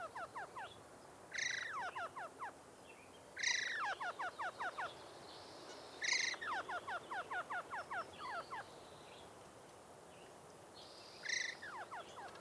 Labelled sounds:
Mountain Quail (Oreortyx pictus)
- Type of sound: call